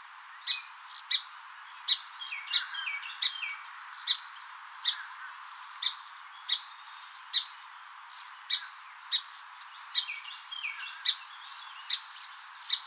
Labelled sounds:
Song Sparrow (Melospiza melodia)
- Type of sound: call